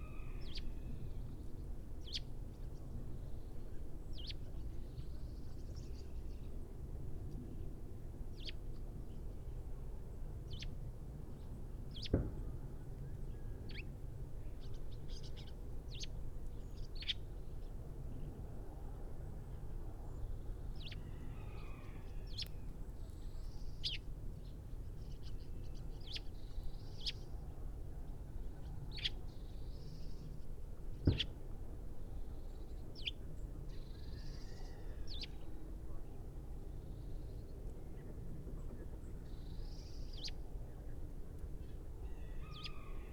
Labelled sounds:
Eurasian Tree Sparrow (Passer montanus)
- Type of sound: call